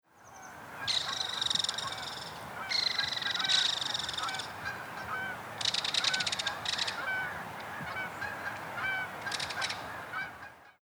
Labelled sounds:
Belted Kingfisher (Megaceryle alcyon)
- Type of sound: call
- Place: Walnut Creek, Contra Costa County, California, United States
- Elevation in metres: 30
- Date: 2021-11-25 10:30
- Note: Two birds in flight, one after the other. When they separated, the call type changed, then ceased. At the edge of Heather Farm lake. Edited with high pass filter